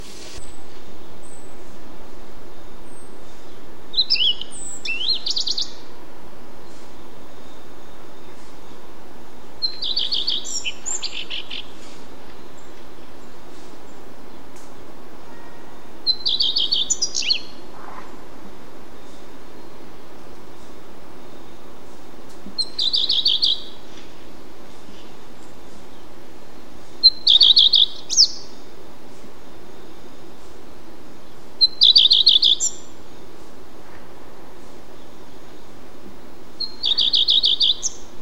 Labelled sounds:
Common Redstart (Phoenicurus phoenicurus)
- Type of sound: mimicry/imitation, song
- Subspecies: phoenicurus
- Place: Paris, Paris, Île-de-France, France
- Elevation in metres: 90
- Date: 1994-05-05 06:30
- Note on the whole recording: Le Cimetière du Père Lachaise in Paris : urban park, graveyard. Mimicry : for instance Woodlark and Western Bonelli Warbler (1st phrase). Mimicry of Sardinian Warbler calls in 2nd phrase (0:11) and also later (1:20). SONY TCD10 (DAT) & Telinga